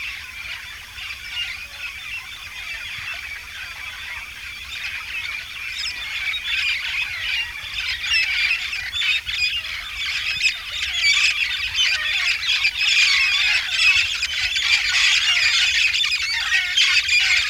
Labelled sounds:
Red-lored Amazon (Amazona autumnalis)
- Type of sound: call